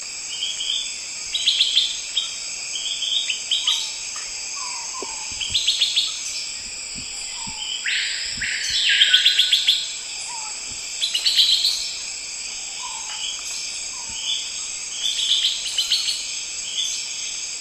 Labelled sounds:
Chestnut-rumped Woodcreeper (Xiphorhynchus pardalotus)
- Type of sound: call
- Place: 'piste Armontabo', piste de Saut Maripa, Saint-Georges, French Guiana
- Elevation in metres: 90
- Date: 2019-01-26 17:00